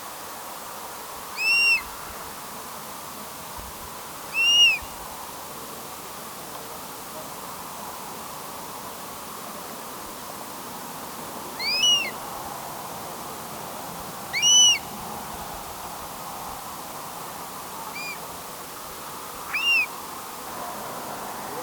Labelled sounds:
Eurasian Stone-curlew (Burhinus oedicnemus)
- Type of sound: call